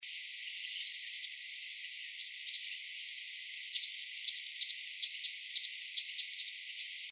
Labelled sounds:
Chiribiquete Emerald (Chlorostilbon olivaresi)
- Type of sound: call
- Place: Ciudad Pérdida/ Puerto Santander, Amazonas, Colombia
- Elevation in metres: 320
- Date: 2022-02-18 08:00